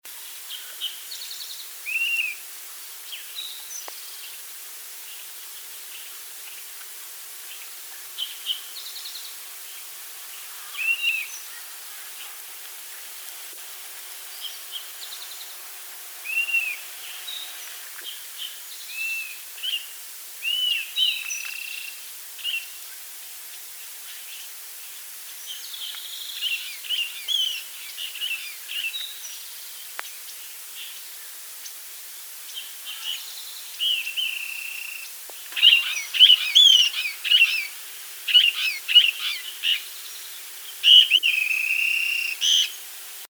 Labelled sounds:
Dusky-capped Flycatcher (Myiarchus tuberculifer)
- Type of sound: call
- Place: Portal, Cochise County, Arizona, United States
- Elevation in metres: 1500
- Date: 1990-07-05
- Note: Natural calls from a pair of birds in sycamore-oak-juniper growth near creek